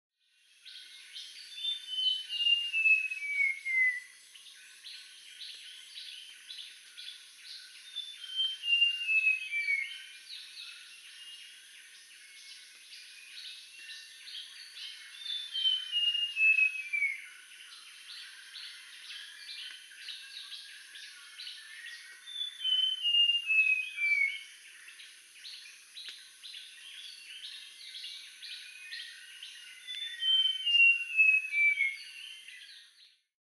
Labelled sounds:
Moustached Babbler (Malacopteron magnirostre)
- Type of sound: song
- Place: Swamp loop. Taman Negara, Pahang, Malaysia
- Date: 2014-05-30 07:30